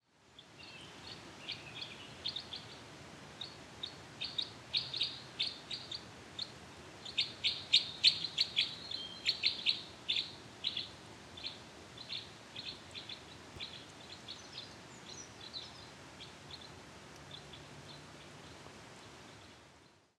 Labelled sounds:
Red Crossbill (Loxia curvirostra)
- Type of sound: flight call
- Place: Kåddis, Umeå, Västerbottens län, Sweden
- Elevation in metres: 60
- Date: 2023-07-14 06:00
- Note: SNR 40dB (ISO/ITU). Call type N4/C